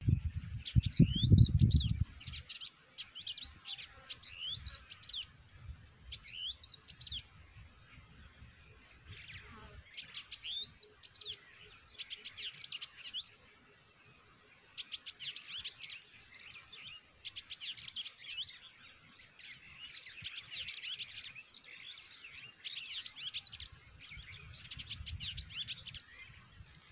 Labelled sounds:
Village Indigobird (Vidua chalybeata)
- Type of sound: imitation, song
- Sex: male
- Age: adult
- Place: Rombo (near Laset), Loitokitok, Kajiado County, Kenya
- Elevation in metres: 1500
- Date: 2021-01-07 15:47
- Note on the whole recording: bird on top of a small tree in open field